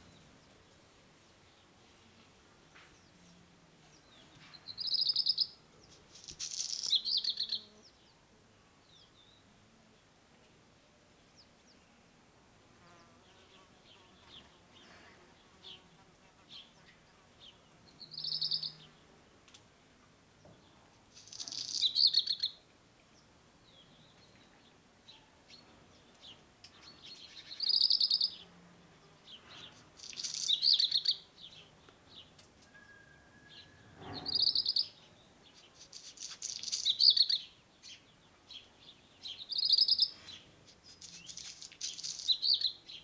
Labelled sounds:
Black Redstart (Phoenicurus ochruros)
- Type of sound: song